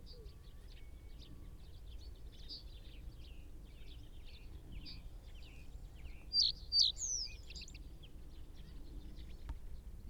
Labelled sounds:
Common Reed Bunting (Emberiza schoeniclus)
- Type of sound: song